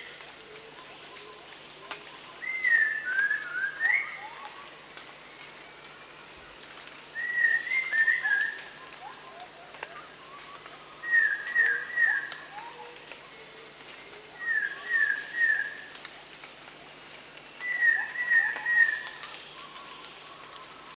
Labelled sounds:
Rufous-tailed Shama (Copsychus pyrropygus)
- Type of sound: song